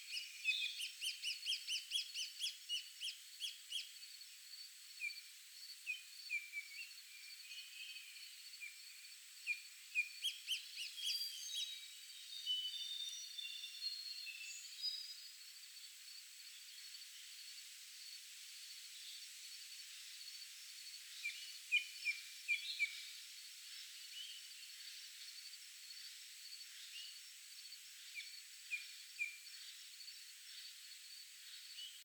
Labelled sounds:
Grey-collared Becard (Pachyramphus major)
- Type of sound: call